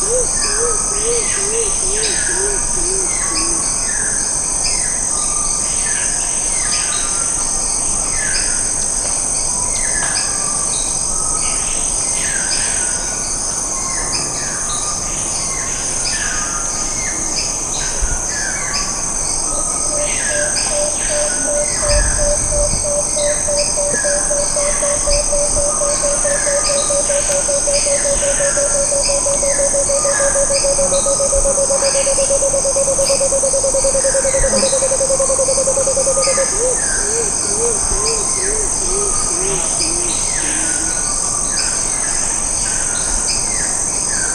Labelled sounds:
Striated Antthrush (Chamaeza nobilis)
- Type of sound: song